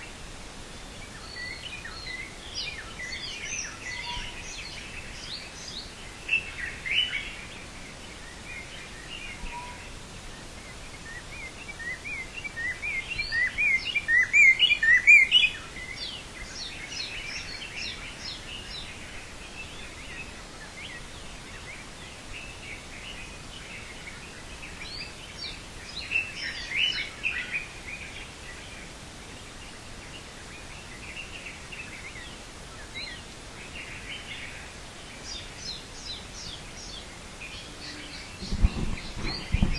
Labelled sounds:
White-browed Robin-Chat (Cossypha heuglini)
- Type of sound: song